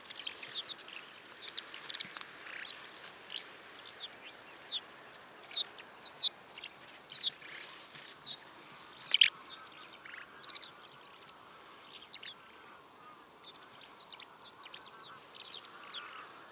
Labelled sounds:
Lapland Longspur (Calcarius lapponicus)
- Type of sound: call, flight call
- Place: Goedereede, Goeree-Overflakkee, South Holland, Netherlands
- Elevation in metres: 0
- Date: 2020-12-08 11:16